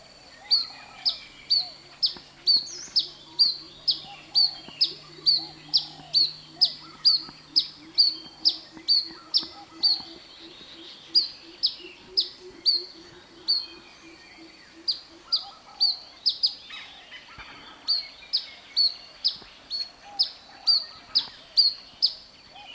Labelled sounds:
Brown-throated Sunbird (Anthreptes malacensis)
- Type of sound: song
- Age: adult
- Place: Petchaburi, Kaeng Krachan, Kum Nang Phaya Resort and environment, Thailand
- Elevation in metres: 220
- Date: 2023-02-07 11:20